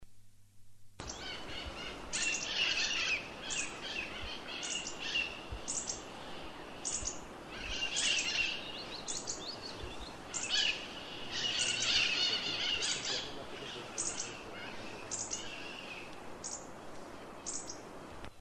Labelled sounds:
Lesser Violetear (Colibri cyanotus)
- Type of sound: song
- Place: Gocta, near Chachapoyas, Amazonas, Peru
- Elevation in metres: 1600
- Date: 2006-05-26 10:30